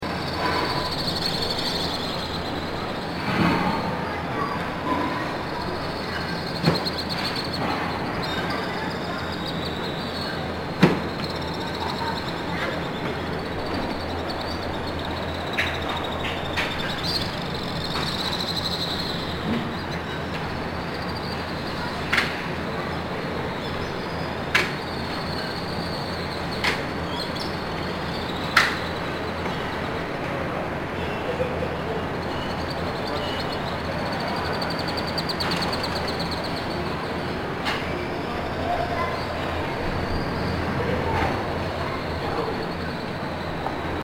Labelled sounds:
Alpine Swift (Tachymarptis melba)
- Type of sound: flight call
- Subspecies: melba
- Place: Dubrovnik, Općina Dubrovnik, Dubrovačko-neretvanska županija, Croatia
- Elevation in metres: 10
- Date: 2019-07-29 09:30
- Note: A flock of birds calling in flight above the old town